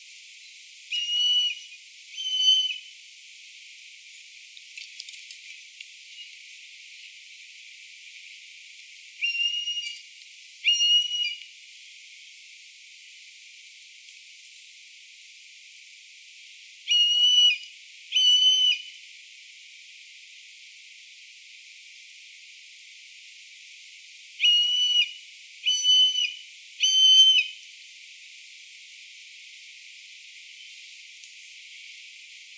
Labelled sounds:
European Honey Buzzard (Pernis apivorus)
- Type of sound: flight call
- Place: Saint-Georges-d'Oléron, Charente-Maritime, Aquitaine Limousin Poitou-Charentes, France
- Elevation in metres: 0
- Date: 2016-07-22 13:00